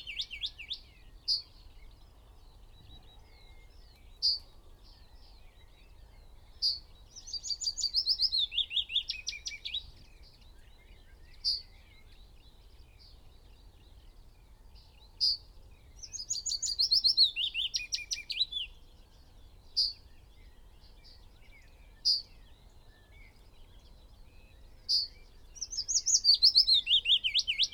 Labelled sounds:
Willow Warbler (Phylloscopus trochilus)
- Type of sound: song